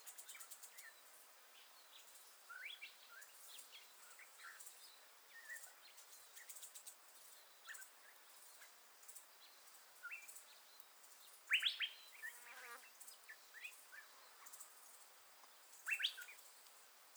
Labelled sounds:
Curve-billed Thrasher (Toxostoma curvirostre)